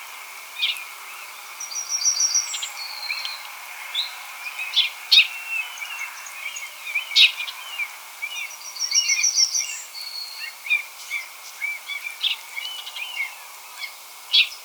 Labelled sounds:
Yellowhammer (Emberiza citrinella)
- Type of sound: song
- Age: adult
- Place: Straumsbukta SNI, Norway
- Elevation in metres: 10
- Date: 2021-04-25 06:00